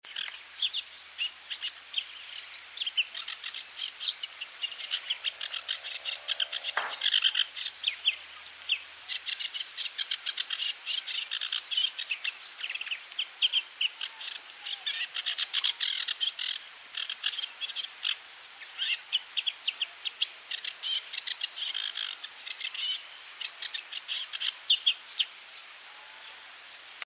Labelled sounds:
African Reed Warbler (Acrocephalus baeticatus)
- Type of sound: call
- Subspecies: baeticatus
- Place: Wakkerstroom, South Africa
- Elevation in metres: 1760
- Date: 2010-01-02 16:41